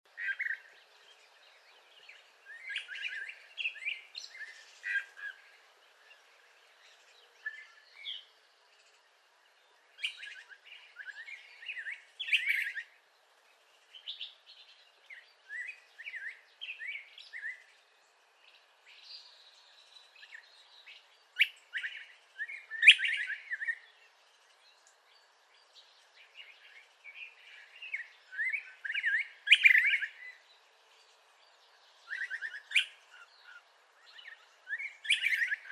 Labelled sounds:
Brown-crested Flycatcher (Myiarchus tyrannulus)
- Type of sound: call
- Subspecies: magister
- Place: Arroyo Uvalama, Álamos, Sonora, Mexico
- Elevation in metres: 400
- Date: 2018-07-19 05:48
- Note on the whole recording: calls of family group of 4 or 5 birds, calling as moving through the crowns of TDF; interval shortened at 1:25